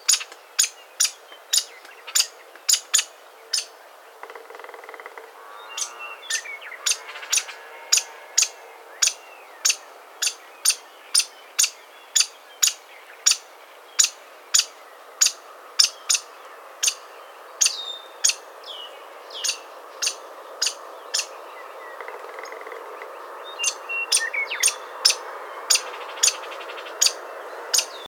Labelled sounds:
Lewis's Woodpecker (Melanerpes lewis)
- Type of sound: call